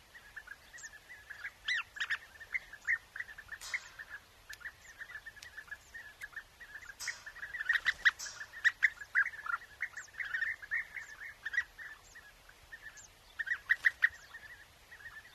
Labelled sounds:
European Bee-eater (Merops apiaster)